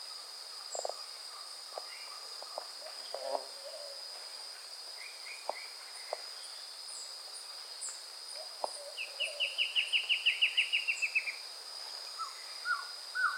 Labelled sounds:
Moustached Antwren (Myrmotherula ignota)
- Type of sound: song